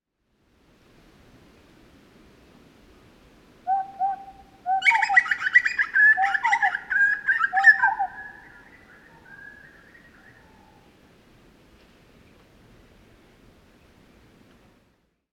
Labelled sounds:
Grey Butcherbird (Cracticus torquatus)
- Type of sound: song
- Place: Mount Moffatt, Maranoa Regional, Queensland, Australia
- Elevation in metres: 650
- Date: 2018-08-22 09:30